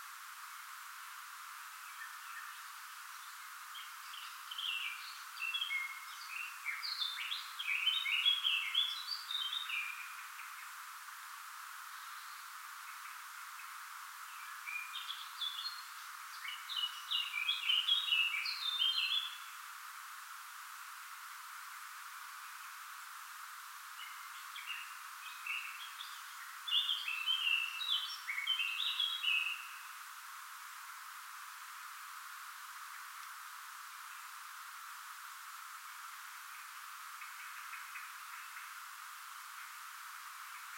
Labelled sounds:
Eurasian Blackcap (Sylvia atricapilla)
- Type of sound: song